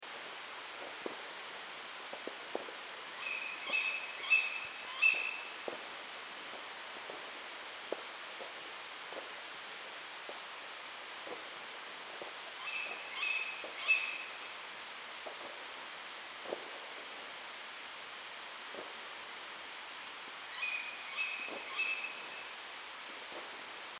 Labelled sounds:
Tawny Owl (Strix aluco)
- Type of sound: alarm call
- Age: adult
- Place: Hohenems, Dornbirn, Vorarlberg, Austria
- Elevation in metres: 550
- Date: 2019-08-01
- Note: upset because of Swiss Fireworks (1.August!)??